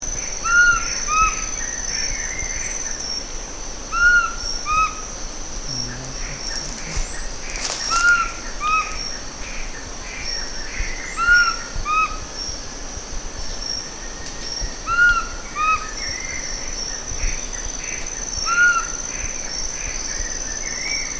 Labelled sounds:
Large-headed Flatbill (Ramphotrigon megacephalum)
- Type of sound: song
- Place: Cristalino Jungle Lodge, MT, Brazil
- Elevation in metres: 260
- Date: 2018-08-10 06:30
- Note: Singing off of Tower 1 trail